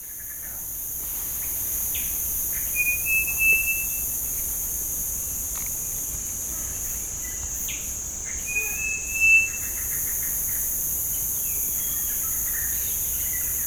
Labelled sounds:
Scaly-breasted Illadopsis (Illadopsis albipectus)
- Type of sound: song
- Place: Mabira Forest Reserve (The Rain Forest Lodge), Buikwe district, Uganda
- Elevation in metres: 1300
- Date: 2013-06-16 09:45
- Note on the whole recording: Singing from fairly high up in a tree (5-6m) in dense forest